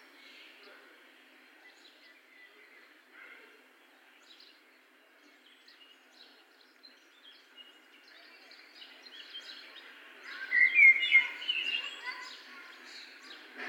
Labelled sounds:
Common Blackbird (Turdus merula)
- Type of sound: song